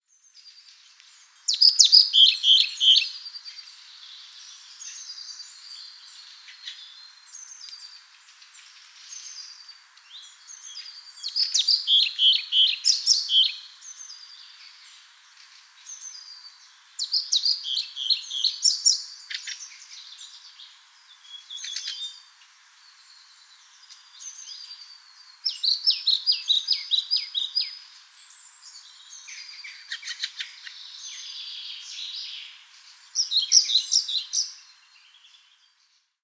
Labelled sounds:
European Pied Flycatcher (Ficedula hypoleuca)
- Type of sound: song
- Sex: male
- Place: Hammervatnet, Levanger, Nord-Trøndelag, Norway
- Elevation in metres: 30
- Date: 2015-05-12 07:30